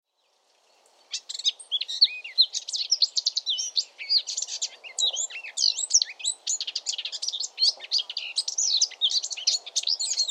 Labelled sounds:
Eurasian Blackcap (Sylvia atricapilla)
- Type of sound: song
- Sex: male
- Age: adult
- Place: Aciñeiral camiño das Galegas, Biobra, Rubiá, Spain
- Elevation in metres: 850
- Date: 2023-04-04 11:00